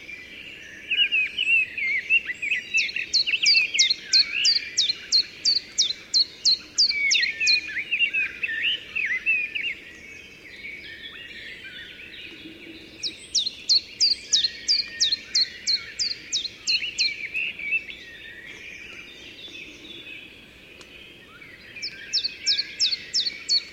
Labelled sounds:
Common Chiffchaff (Phylloscopus collybita)
- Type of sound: drumming